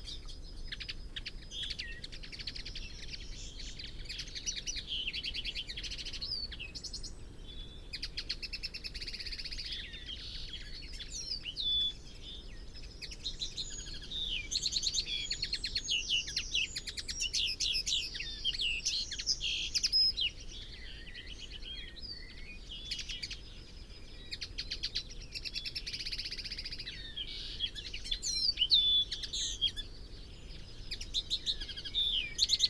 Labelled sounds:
Common Linnet (Linaria cannabina)